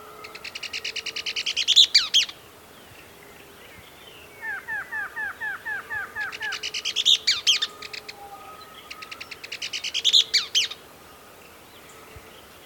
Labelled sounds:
Mouse-colored Tyrannulet (Phaeomyias murina)
- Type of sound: song